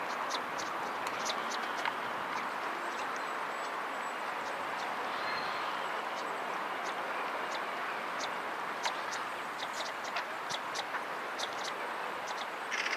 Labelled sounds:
Northern Shoveler (Spatula clypeata)
- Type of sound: call
- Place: Cork, Cork City, County Cork, Ireland
- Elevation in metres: 20
- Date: 2019-03-17 15:00
- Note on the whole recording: Calls from a small flock of Northern Shoveler feeding in pairs and courting. High pass filter applied below 2kHz, but still a lot of background noise